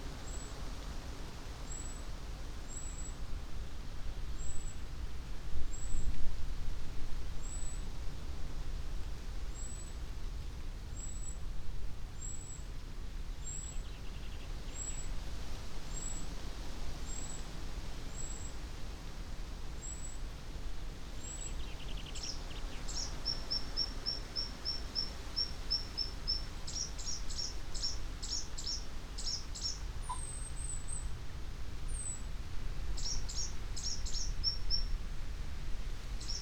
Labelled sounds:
Eurasian Blackcap (Sylvia atricapilla)